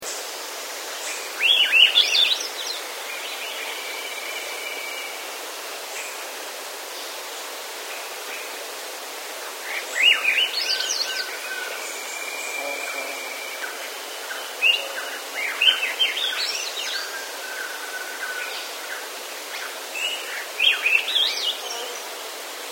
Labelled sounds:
Swainson's Thrush (Catharus ustulatus)
- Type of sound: song
- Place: Serranías Beu & Chepete, Pilón Lajas Biosphere R., La Paz, Bolivia
- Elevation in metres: 750
- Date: 1995-11-30 9:15